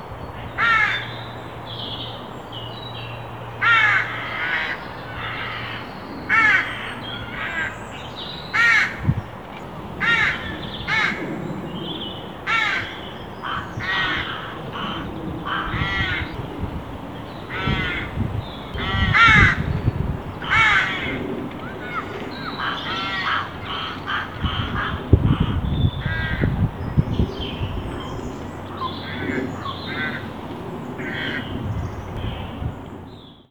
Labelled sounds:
Rook (Corvus frugilegus)